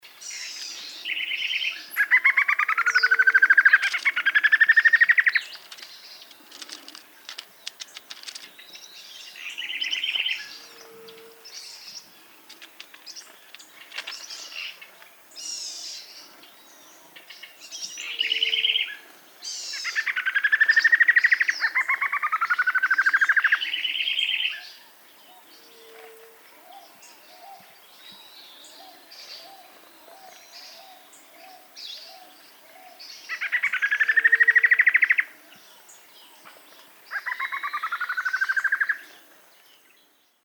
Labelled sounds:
Pectoral Antwren (Herpsilochmus pectoralis)
- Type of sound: duet, song
- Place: Jeremoabo, Brazil
- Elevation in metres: 300
- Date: 2004-03-25 07:00
- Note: Km 20 on road to Canudos. Degraded caatinga with much cactus. 15 minutes after playback